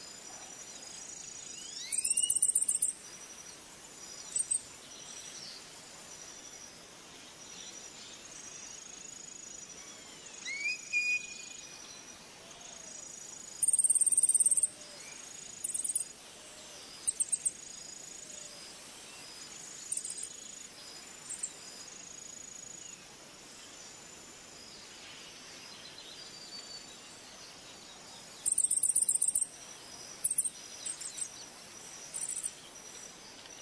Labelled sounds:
Yellow-faced Grassquit (Tiaris olivaceus)
- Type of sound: song